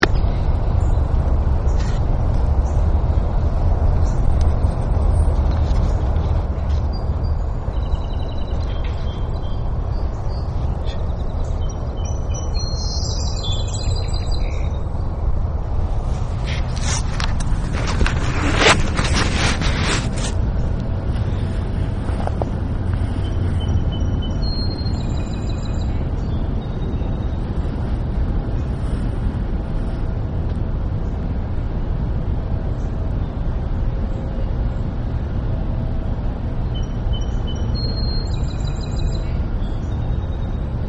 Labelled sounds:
Song Sparrow (Melospiza melodia)
- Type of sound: song
- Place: Halifax, Halifax Regional Municipality, Nova Scotia, Canada
- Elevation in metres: 20
- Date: 2014-04-22 10:00
- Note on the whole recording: Two birds countersinging on territories that are quite close to one another. These birds are neighbors of XC179089. There was some sort of interaction, I believe between these two males, immediately before the recording started. Then they moved back to their territories and sang. Habitat: Brushy area with a few tall trees adjacent to city park + urban backyard with tall trees and large bushes. Recording is moderately noisy because of urban environment. However, song types of both birds are visible on the spectrogram